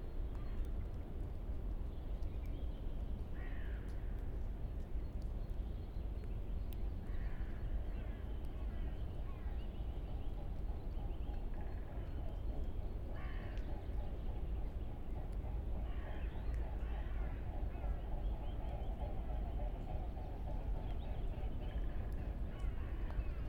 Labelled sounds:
Mute Swan (Cygnus olor)
- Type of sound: Wingbeats